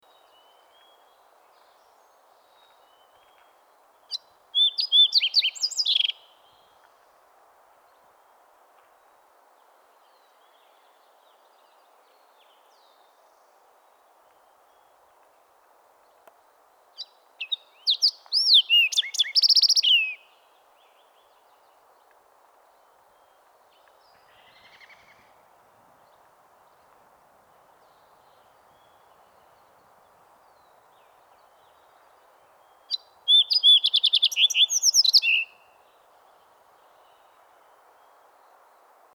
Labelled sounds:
Thick-billed Fox Sparrow (Passerella megarhyncha)
- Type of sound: song
- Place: Mt Pinos, Ventura County, California, United States
- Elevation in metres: 2530
- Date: 2015-05-06 06:00